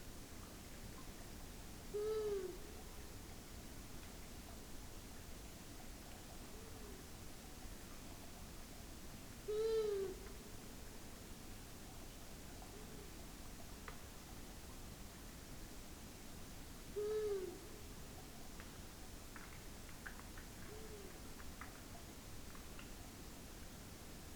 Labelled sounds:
Long-eared Owl (Asio otus)
- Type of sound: song